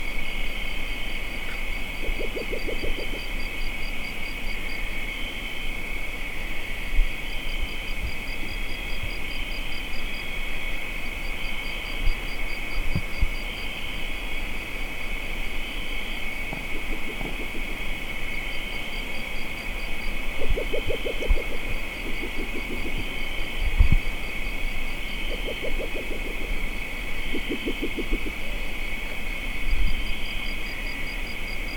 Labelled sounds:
Spectacled Owl (Pulsatrix perspicillata)
- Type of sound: song
- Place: Canaan - Ratachal 2, Peru
- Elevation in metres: 2100
- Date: 2022-07-13 19:00